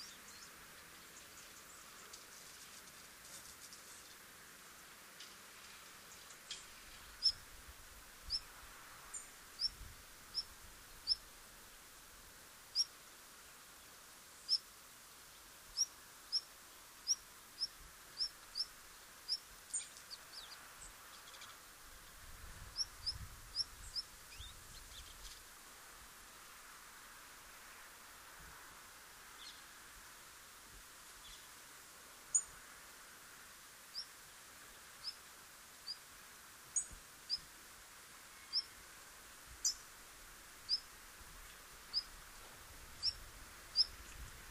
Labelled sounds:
Black Redstart (Phoenicurus ochruros)